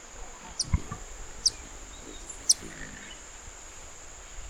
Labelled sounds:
Tufted Coquette (Lophornis ornatus)
- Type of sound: flight call
- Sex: female
- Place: Caracaraí, Roraima, Brazil
- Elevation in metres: 100
- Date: 2016-01-21 09:00